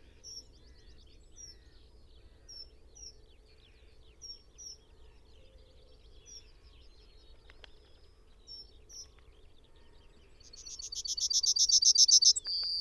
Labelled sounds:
Yellowhammer (Emberiza citrinella)
- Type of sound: song